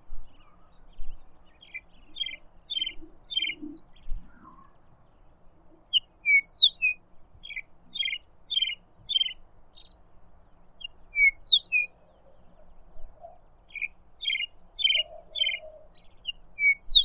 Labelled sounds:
Eastern Meadowlark (Sturnella magna)
- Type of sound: song